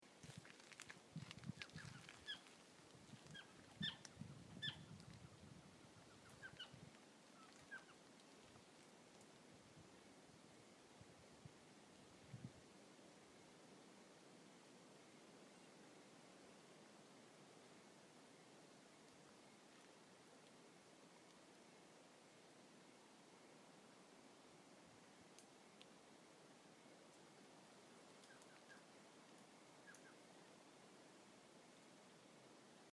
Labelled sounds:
Elf Owl (Micrathene whitneyi)
- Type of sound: call
- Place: Madera Canyon, trailhead area, Santa Cruz County, Arizona, United States
- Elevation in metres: 1700
- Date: 2016-05-20 20:30